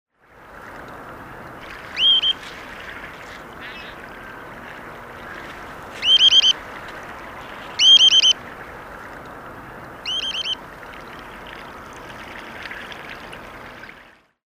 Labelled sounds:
Western Sandpiper (Calidris mauri)
- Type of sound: call, flight call
- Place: Poe Road, Salton Sea, Imperial County, California, United States
- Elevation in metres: -70
- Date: 2015-04-28 11:13
- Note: last call in flight